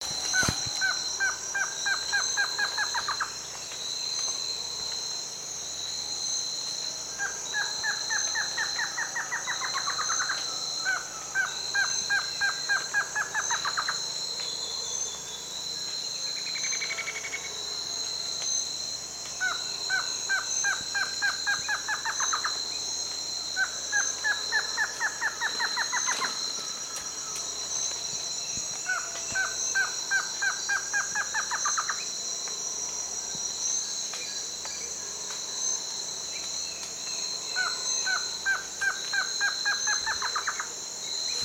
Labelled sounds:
Northern Slaty Antshrike (Thamnophilus punctatus)
- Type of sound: song
- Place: Itacoatiara, Itacoatiara, Amazonas, Brazil
- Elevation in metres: 20
- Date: 2018-05-28 07:00